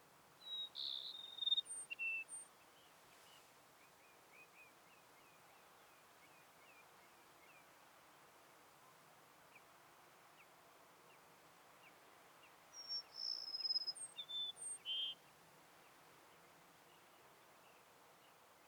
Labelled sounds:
Cassin's Sparrow (Peucaea cassinii)
- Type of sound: song